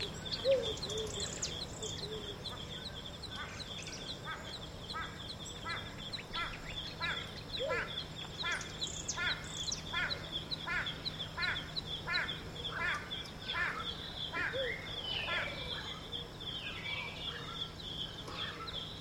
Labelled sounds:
White-bellied Go-away-bird (Crinifer leucogaster)
- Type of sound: song
- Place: Buffalo Springs and Samburu Reserves, Isiolo, Kenya
- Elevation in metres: 850
- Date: 2015-04-05 07:00